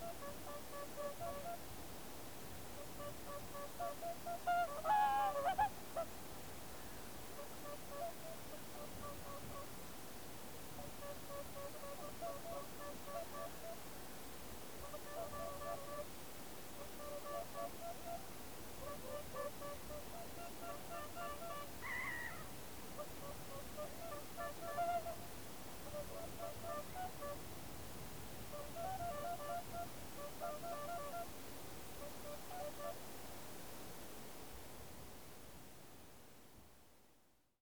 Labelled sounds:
Whooper Swan (Cygnus cygnus)
- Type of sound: call